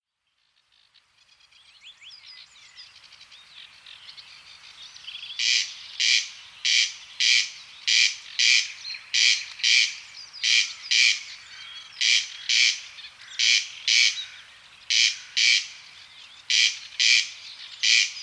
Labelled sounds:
Corn Crake (Crex crex)
- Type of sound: song
- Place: Vanhankaupunginlahti, Helsinki, Uusimaa, Finland
- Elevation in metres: 0
- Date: 2020-05-19 20:25